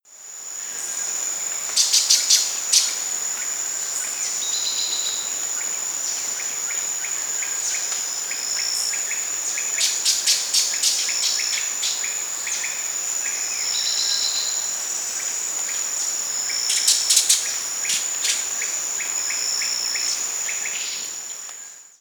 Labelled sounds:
Wedge-billed Woodcreeper (Glyphorynchus spirurus)
- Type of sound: call
- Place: Roura, Montagne des Chevaux, French Guiana
- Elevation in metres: 110
- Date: 2020-01-01 09:30